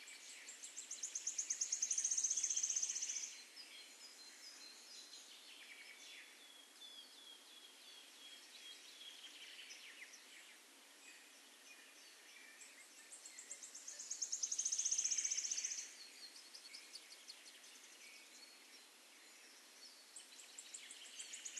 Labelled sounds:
Greater Spotted Eagle (Clanga clanga)
- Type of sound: call